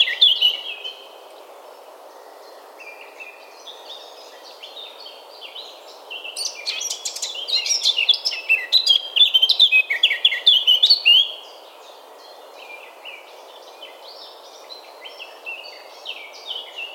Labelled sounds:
Eurasian Blackcap (Sylvia atricapilla)
- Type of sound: song